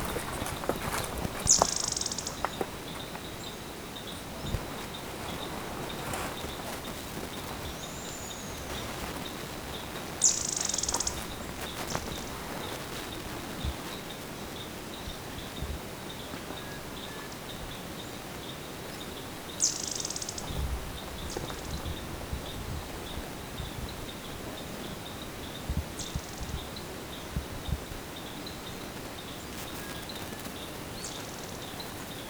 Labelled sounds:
Cinnamon Flycatcher (Pyrrhomyias cinnamomeus)
- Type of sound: song
- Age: adult
- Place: Trocha Mono, Reserva Abra Patricia-Alto Nieva, Amazonas, Peru
- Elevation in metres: 2300
- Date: 2022-11-14 17:00